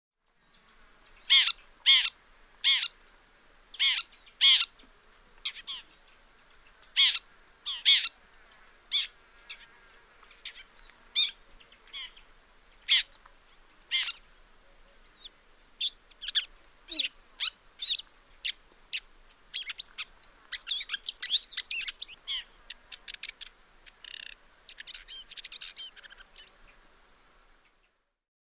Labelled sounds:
Red-tailed Shrike (Lanius phoenicuroides)
- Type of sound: song and call
- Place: Topar, Kazakhstan
- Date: 2023-05-25 12:00